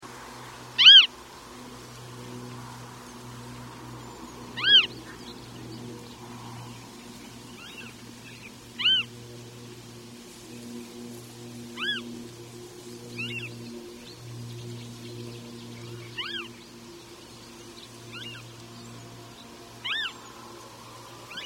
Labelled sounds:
Western Marsh Harrier (Circus aeruginosus)
- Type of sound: flight call
- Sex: male
- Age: adult
- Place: Embassament d'Utxesa-Secà, Segrià, Catalunya, Spain
- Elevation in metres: 150
- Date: 2021-04-04 11:00